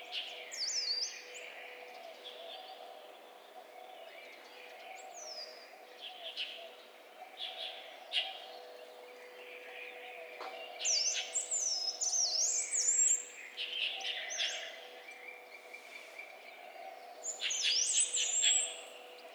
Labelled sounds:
Yellow-browed Warbler (Phylloscopus inornatus)